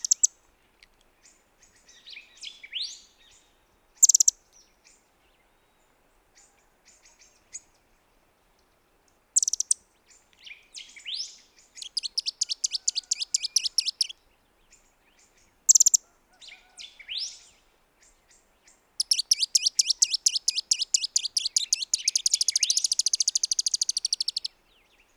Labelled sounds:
White-bellied Tyrannulet (Serpophaga munda)
- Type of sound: call